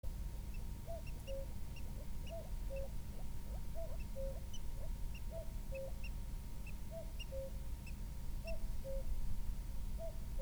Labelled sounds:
Arctic Tern (Sterna paradisaea)
- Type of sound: flight call
- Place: Purovsky District, Yamalo-Nenets Autonomous Okrug, Russian Federation
- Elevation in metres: 120
- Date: 2018-06-09 22:00